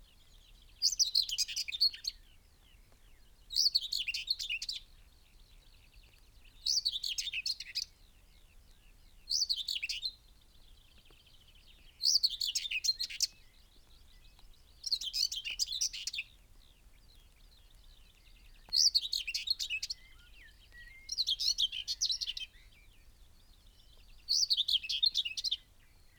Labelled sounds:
Common Whitethroat (Curruca communis)
- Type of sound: song